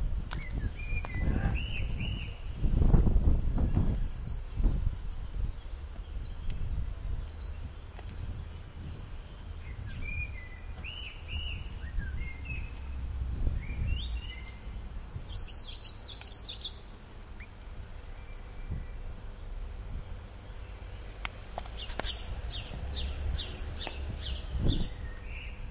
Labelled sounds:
Icterine Warbler (Hippolais icterina)
- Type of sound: song